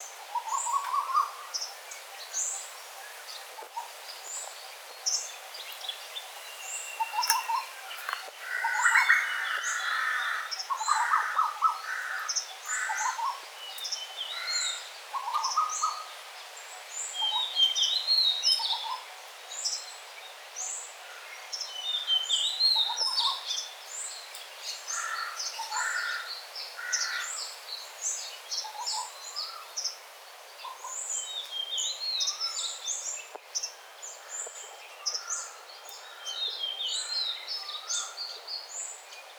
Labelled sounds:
Arctic Warbler (Phylloscopus borealis)
- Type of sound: call
- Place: Yan Nawa (near Bangkok), Sathon, Krung Thep Maha Nakhon, Thailand
- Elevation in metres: 0
- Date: 2024-04-07 08:10